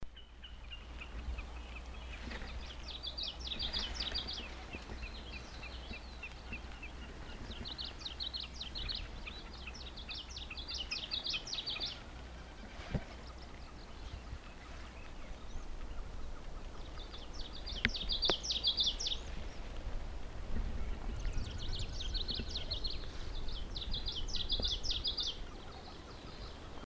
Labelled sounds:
Common Yellowthroat (Geothlypis trichas)
- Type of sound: song
- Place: McGee Meadow GNP, Flathead County, Montana, United States
- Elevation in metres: 1200
- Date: 2016-06-16 12:52